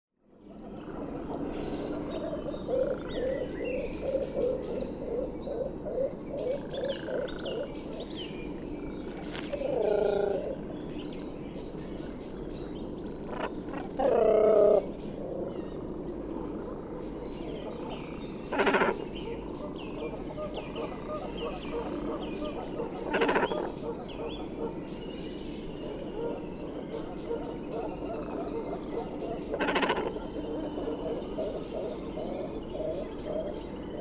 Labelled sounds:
Great Cormorant (Phalacrocorax carbo)
- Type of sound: call
- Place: Broek De Naeyer (near Willebroek), Antwerpen, Vlaanderen, Belgium
- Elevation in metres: 0
- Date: 2021-02-28 07:45